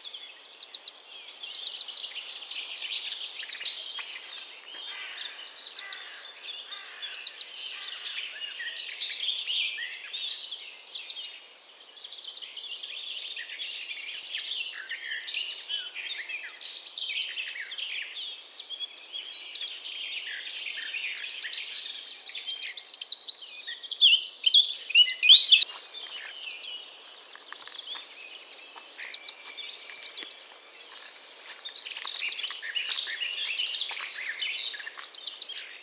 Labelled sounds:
Eurasian Blue Tit (Cyanistes caeruleus)